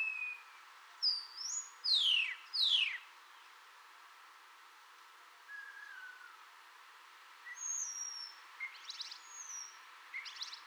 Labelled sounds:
Spotless Starling (Sturnus unicolor)
- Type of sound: song